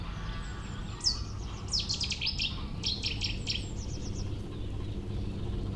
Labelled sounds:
Cetti's Warbler (Cettia cetti)
- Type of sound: song
- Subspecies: cetti
- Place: Mendip District, (near Westhay), Somerset, England, United Kingdom
- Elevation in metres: 10
- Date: 2019-04-28 06:44